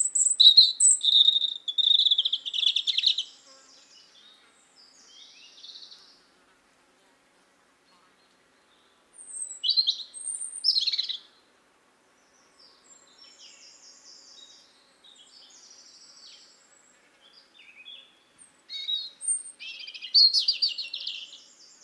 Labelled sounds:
European Robin (Erithacus rubecula)
- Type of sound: song